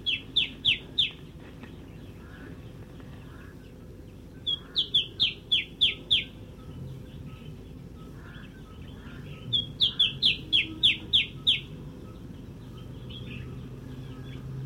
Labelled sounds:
Splendid Sunbird (Cinnyris coccinigastrus)
- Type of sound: song